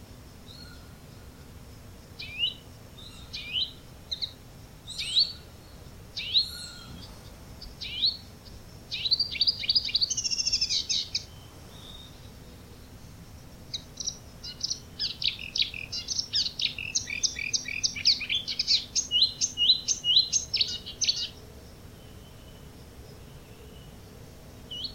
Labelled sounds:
Marsh Warbler (Acrocephalus palustris)
- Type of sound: song